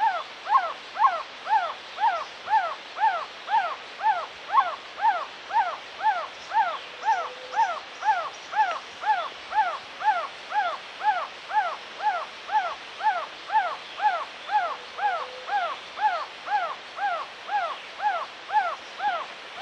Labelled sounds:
Black-tailed Trogon (Trogon melanurus)
- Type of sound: song